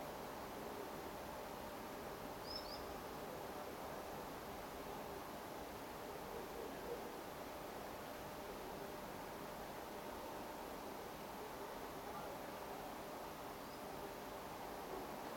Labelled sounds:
Common Sandpiper (Actitis hypoleucos)
- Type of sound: nocturnal flight call
- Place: Burjassot, Valencia, Spain
- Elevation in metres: 40
- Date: 2020-05-03 02:34